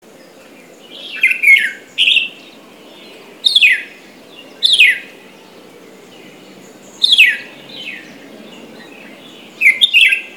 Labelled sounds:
Red-whiskered Bulbul (Pycnonotus jocosus)
- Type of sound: call, song
- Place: Curepipe, Plaines Wilhems, Mauritius
- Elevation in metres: 600
- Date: 2014-12-09 09:30